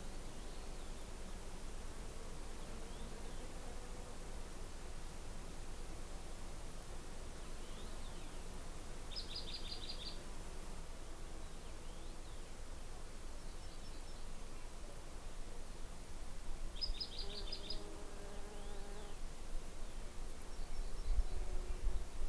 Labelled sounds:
Dusky Warbler (Phylloscopus fuscatus)
- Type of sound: song